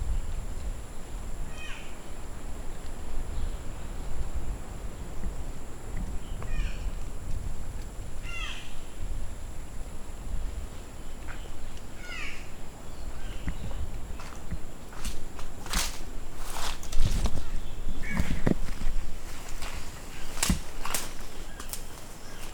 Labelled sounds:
Mariana Crow (Corvus kubaryi)
- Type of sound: song